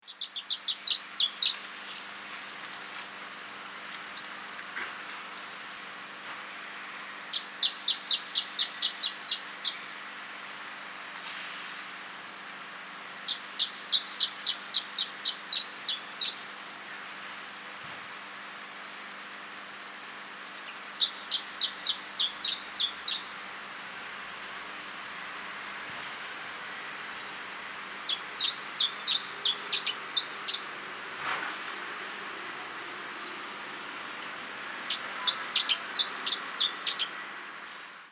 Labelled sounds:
Canary Islands Chiffchaff (Phylloscopus canariensis)
- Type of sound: song
- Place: Playa del Cura, near Puerto Rico and Tauro, Gran Canaria, Canary Islands, Spain
- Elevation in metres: 10
- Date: 2014-09-02 11:00